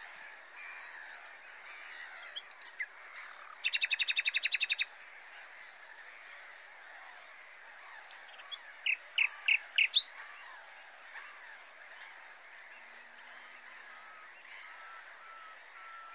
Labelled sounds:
Common Nightingale (Luscinia megarhynchos)
- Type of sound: song